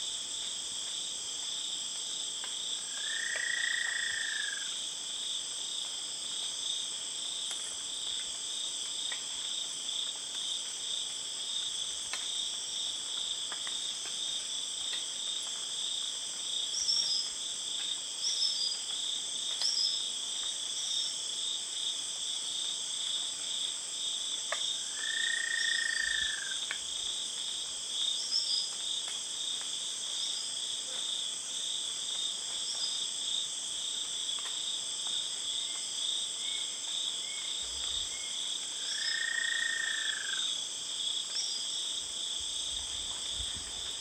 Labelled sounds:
Predicted Antwren (Herpsilochmus praedictus)
- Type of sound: song
- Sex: male
- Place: Rio Tupana, AM, Brazil
- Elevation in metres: 20
- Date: 2018-05-03 07:30